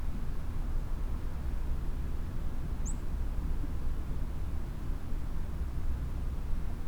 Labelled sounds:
Ovenbird (Seiurus aurocapilla)
- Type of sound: nocturnal flight call
- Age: adult
- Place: Municipality Of Leamington (near Wheatley), Essex County, Ontario, Canada
- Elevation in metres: 180
- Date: 2023-05-12 01:28